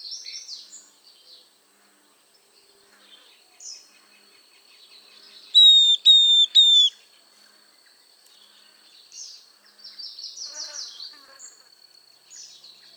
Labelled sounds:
Northern Beardless Tyrannulet (Camptostoma imberbe)
- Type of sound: call